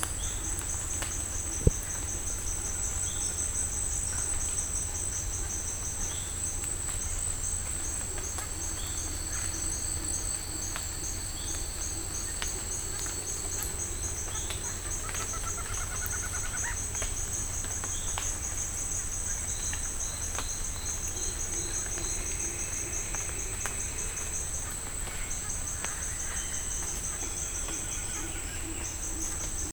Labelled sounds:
Black-crowned Antshrike (Thamnophilus atrinucha)